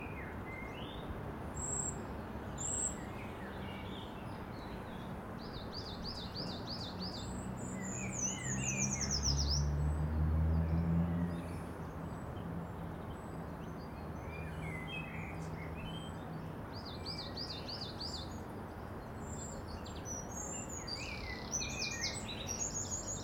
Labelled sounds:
Eurasian Treecreeper (Certhia familiaris)
- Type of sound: call, song
- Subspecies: britannica
- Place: Cork, Cork City, County Cork, Ireland
- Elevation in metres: 0
- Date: 2017-04-06 16:30
- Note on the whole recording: Song of a male Eurasian Treecreeper, with a female in close proximity. Some calls can also be heard, I was unable to see whether the male or female (or both) made these